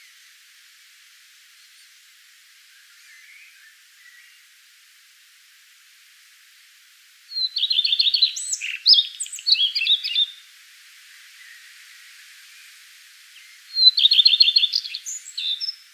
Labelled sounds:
Common Redstart (Phoenicurus phoenicurus)
- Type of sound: song